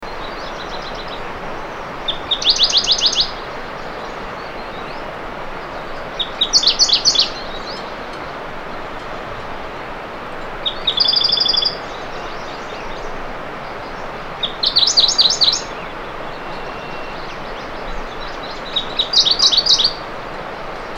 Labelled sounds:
Grey-crowned Warbler (Phylloscopus tephrocephalus)
- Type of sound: song
- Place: Foping Nature Reserve, Qinling Mountains, Shaanxi, China
- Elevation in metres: 1500
- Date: 2012-05-20 05:25